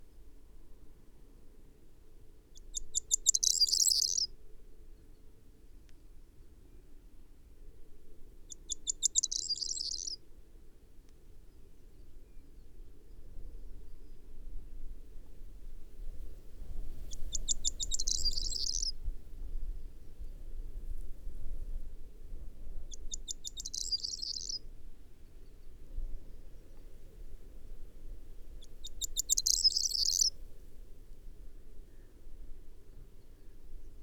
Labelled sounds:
Corn Bunting (Emberiza calandra)
- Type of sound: song
- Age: adult
- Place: Ryedale District (near West Lutton), North Yorkshire, England, United Kingdom
- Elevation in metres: 110
- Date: 2020-07-25 06:40
- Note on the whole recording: Corn bunting song ... dpa 4060s in parabolic to MIxPre 3 ... not edited ... background noise